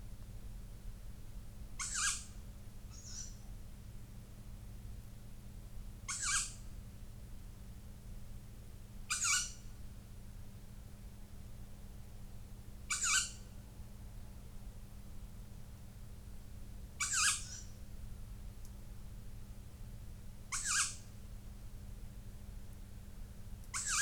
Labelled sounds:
Tawny Owl (Strix aluco)
- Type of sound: call